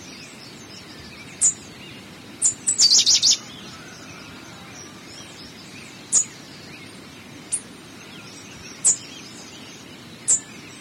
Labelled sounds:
Pale-headed Brushfinch (Atlapetes pallidiceps)
- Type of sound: song